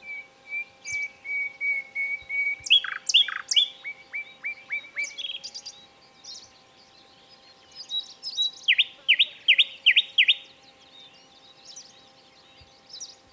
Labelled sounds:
Common Nightingale (Luscinia megarhynchos)
- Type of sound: song